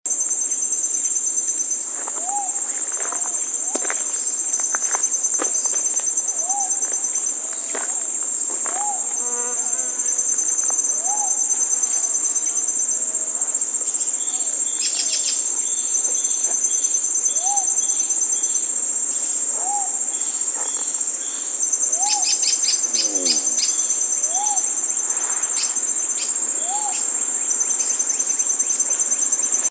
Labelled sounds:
Barusan Cuckoo-Dove (Macropygia modiglianii)
- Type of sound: song
- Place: Siberut Utara, Kabupaten Kepulauan Mentawai, Sumatera Barat, Indonesia
- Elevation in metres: 30
- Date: 2018-07-01 08:40